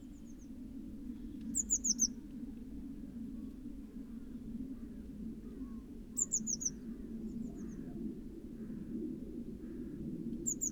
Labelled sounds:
Eurasian Blue Tit (Cyanistes caeruleus)
- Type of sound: call